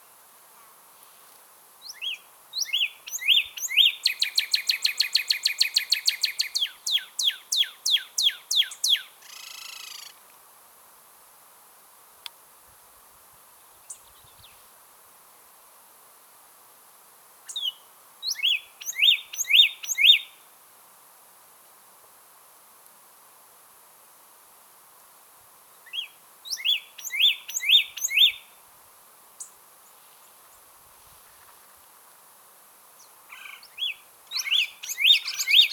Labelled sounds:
Northern Cardinal (Cardinalis cardinalis)
- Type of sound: song